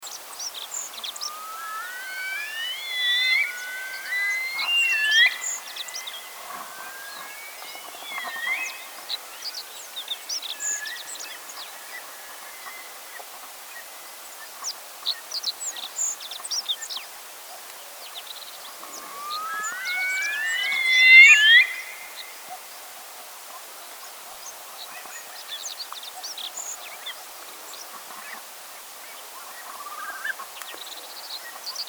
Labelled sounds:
Altai Snowcock (Tetraogallus altaicus)
- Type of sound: call, song
- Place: Baga Bogt, Baruunbayan-Ulaan, Övörkhangai, Mongolia
- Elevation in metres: 2650
- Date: 2017-05-26 17:57